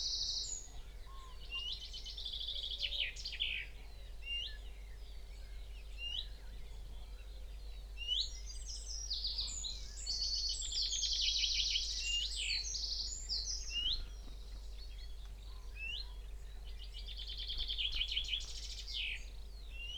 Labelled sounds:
Willow Warbler (Phylloscopus trochilus)